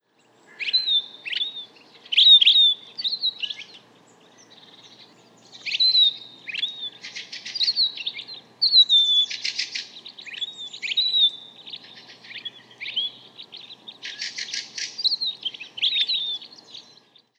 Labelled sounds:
Pine Grosbeak (Pinicola enucleator)
- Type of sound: flight call
- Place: Lövöudden Södra, Umeå Municipality, Västerbottens län, Sweden
- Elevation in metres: 0
- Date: 2021-11-05 09:00